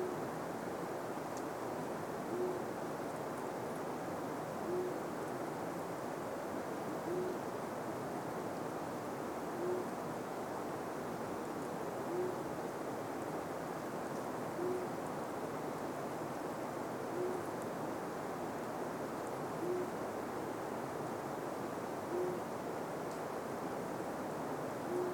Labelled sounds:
Long-eared Owl (Asio otus)
- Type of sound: song